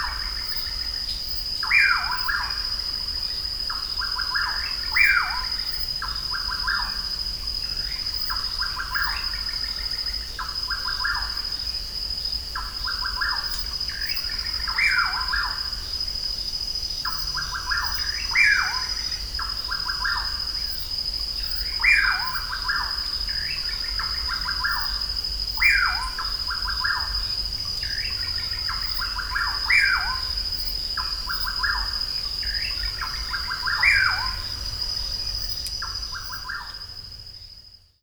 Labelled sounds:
Pauraque (Nyctidromus albicollis)
- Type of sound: song